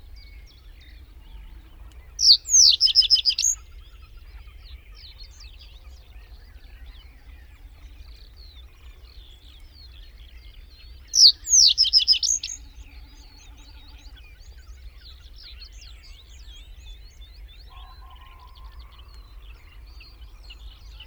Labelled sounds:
Common Reed Bunting (Emberiza schoeniclus)
- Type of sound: song